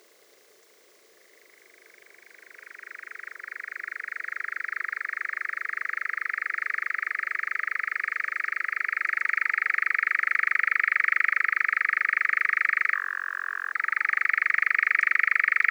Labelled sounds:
European Nightjar (Caprimulgus europaeus)
- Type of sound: song
- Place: Arrondissement de Rouen (near Mauny), Seine-Maritime, Normandy, France
- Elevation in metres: 80
- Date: 2022-05-20 01:52